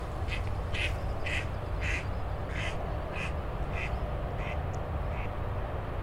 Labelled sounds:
Mallard (Anas platyrhynchos)
- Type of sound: flight call
- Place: El Tarragonès (near Vila-seca), Tarragona, Catalunya, Spain
- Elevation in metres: 30
- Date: 2020-09-14 07:30